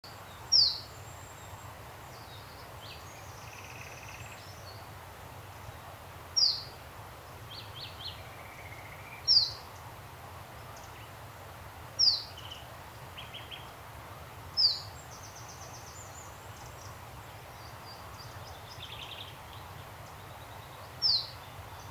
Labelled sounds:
Iberian Chiffchaff (Phylloscopus ibericus)
- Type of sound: call
- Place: Canedo, Ribeira de Pena, Vila Real, Portugal
- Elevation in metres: 440
- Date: 2018-05-16 09:00